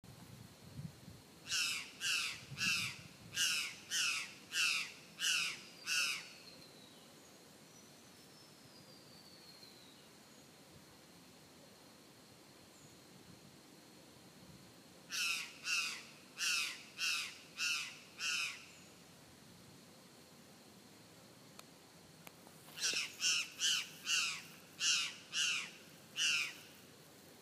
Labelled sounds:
Curl-crested Jay (Cyanocorax cristatellus)
- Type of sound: song
- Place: Bragança Paulista, Bragança Paulista, São Paulo, Brazil
- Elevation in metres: 1100
- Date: 2016-05-18 09:30